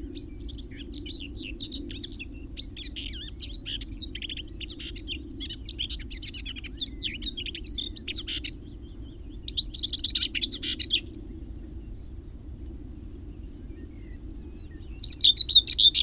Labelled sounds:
Common Whitethroat (Curruca communis)